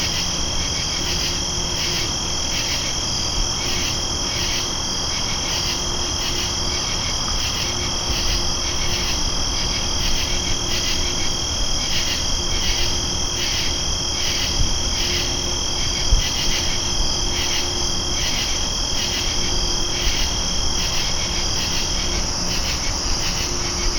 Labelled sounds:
Pine Tree Cricket (Oecanthus pini)
- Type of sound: calling song